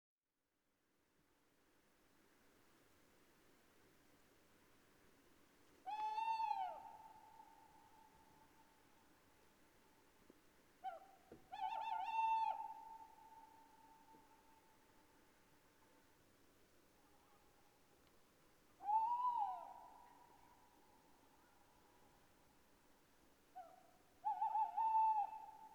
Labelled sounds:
Tawny Owl (Strix aluco)
- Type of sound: song
- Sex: male
- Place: Kashult, Rosendala, Karlsborg, Västra Götaland, Sweden
- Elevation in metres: 130
- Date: 2015-03-21 21:09